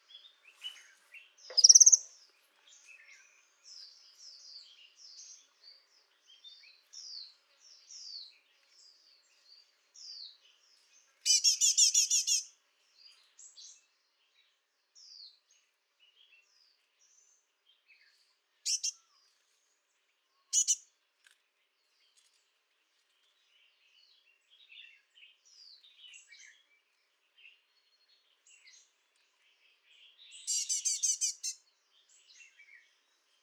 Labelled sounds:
White-bellied Erpornis (Erpornis zantholeuca)
- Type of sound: call
- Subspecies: griseiloris
- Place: Pak Sha O, Sai Kung District, New Territories, Hong Kong, China
- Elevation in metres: 70
- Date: 2013-12-05 11:00